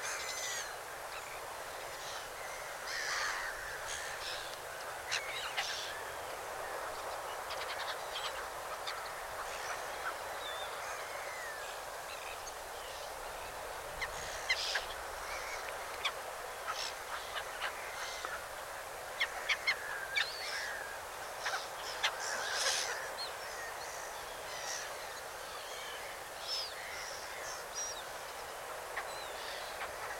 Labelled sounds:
Black-headed Gull (Chroicocephalus ridibundus)